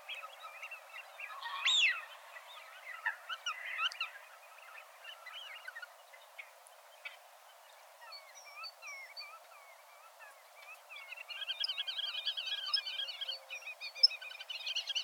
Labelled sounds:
Black-tailed Godwit (Limosa limosa)